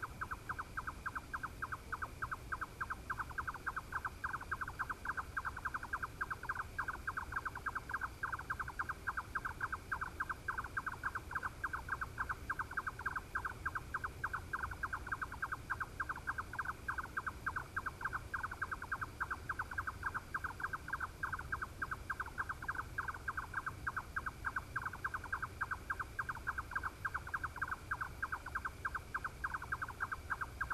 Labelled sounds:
Red-necked Nightjar (Caprimulgus ruficollis)